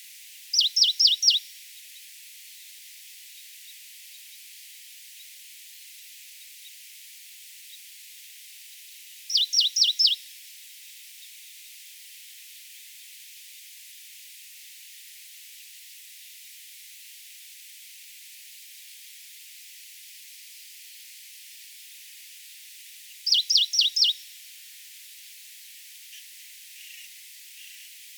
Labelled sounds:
Dusky Warbler (Phylloscopus fuscatus)
- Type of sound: song
- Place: Baikal Ringing Station, Tankhoy, Irkutsk, Russian Federation
- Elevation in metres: 440
- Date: 2018-06-09 07:45